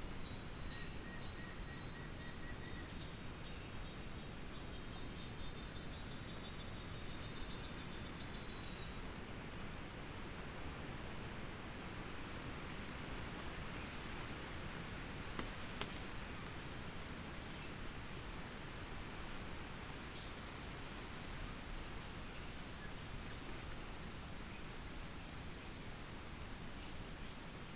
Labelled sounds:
Rufous-backed Stipplethroat (Epinecrophylla haematonota)
- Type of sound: song